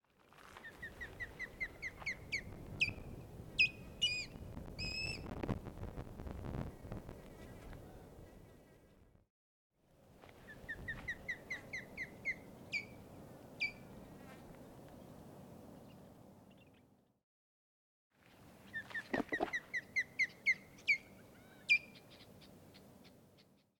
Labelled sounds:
Western Osprey (Pandion haliaetus)
- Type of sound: call
- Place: Lulu Island, Abu Dhabi, United Arab Emirates
- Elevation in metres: 0
- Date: 2020-09-12 09:00
- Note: Three cuts of same bird, taken several minutes apart. Bird on low perch along shoreline. High pass filter at 1000Hz/6db to reduce wind hum